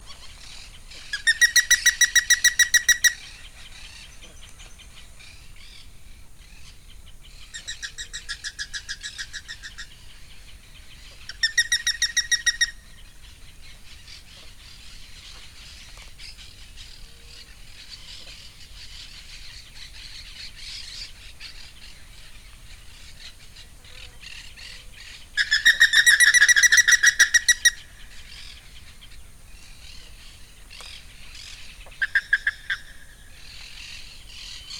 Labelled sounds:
Plumbeous Ibis (Theristicus caerulescens)
- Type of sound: call
- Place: Transpantaneira, Mato Grosso, Brazil
- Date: 2005-07-28 09:30
- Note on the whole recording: ID certainty 100%. (Archiv. tape 376 side B track 27 seq. A)